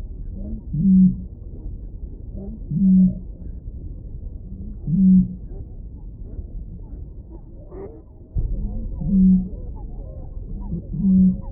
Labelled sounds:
Eurasian Bittern (Botaurus stellaris)
- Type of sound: song